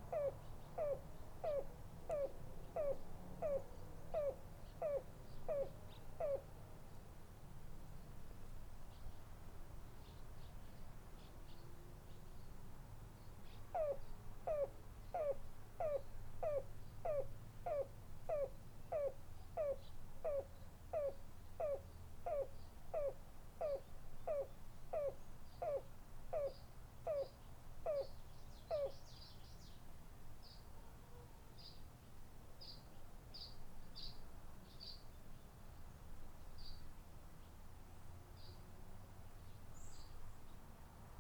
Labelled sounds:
Yellow-billed Cuckoo (Coccyzus americanus)
- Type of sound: call